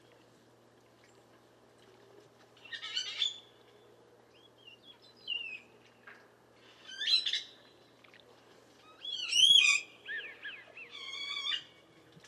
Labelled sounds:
Great-tailed Grackle (Quiscalus mexicanus)